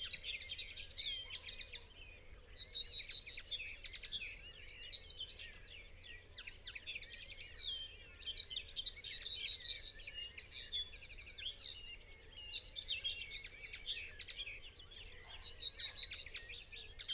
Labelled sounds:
Yellowhammer (Emberiza citrinella)
- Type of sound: song